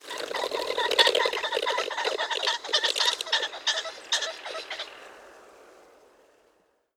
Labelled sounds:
Common Pheasant (Phasianus colchicus)
- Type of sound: alarm call, flight call
- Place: Comacchio, Ferrara, Emilia-Romagna, Italy
- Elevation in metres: 0
- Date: 2013-02-16 10:00